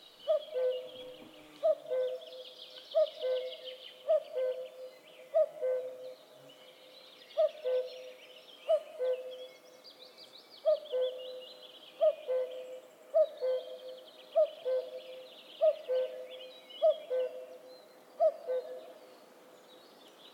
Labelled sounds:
Common Cuckoo (Cuculus canorus)
- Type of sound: song
- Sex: male
- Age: adult
- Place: Stolowe Mts. National Park, kłodzki, Województwo dolnośląskie, Poland
- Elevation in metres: 700
- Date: 2023-06-01 19:20
- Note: boreal forest with a lot dead trees